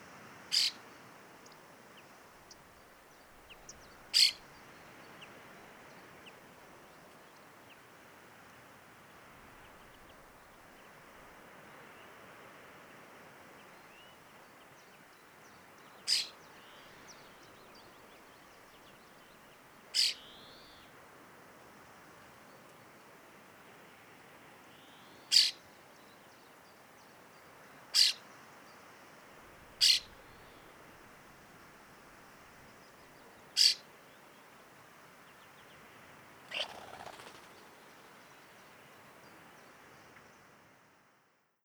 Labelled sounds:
Common Starling (Sturnus vulgaris)
- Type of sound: call